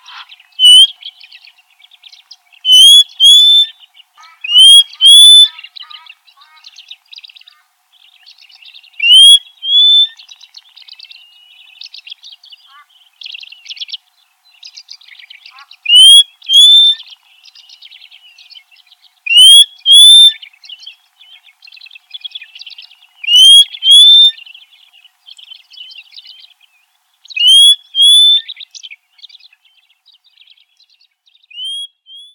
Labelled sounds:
Eastern Clapper Lark (Mirafra fasciolata)
- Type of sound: call
- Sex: male
- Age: adult
- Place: Emthanjeni Local Municipality, Bo-Karoo, Northern Cape, South Africa
- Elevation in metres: 1300
- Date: 2020-10-16 05:00
- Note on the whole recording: Single note from fence post in Karoo